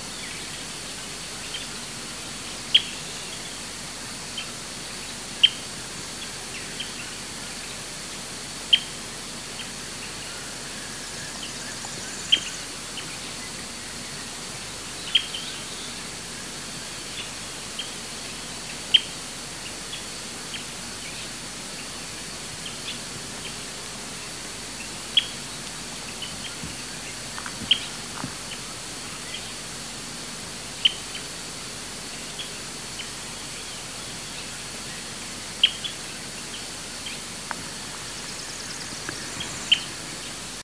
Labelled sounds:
Small-billed Elaenia (Elaenia parvirostris)
- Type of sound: call